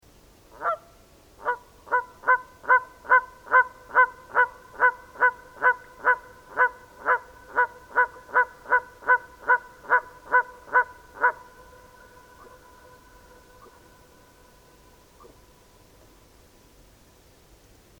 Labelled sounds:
Canada Goose (Branta canadensis)
- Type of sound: call
- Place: Kallerö, Östhammar, Uppland, Sweden
- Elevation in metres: 10
- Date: 2015-04-10 01:00
- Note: Single bird calling at night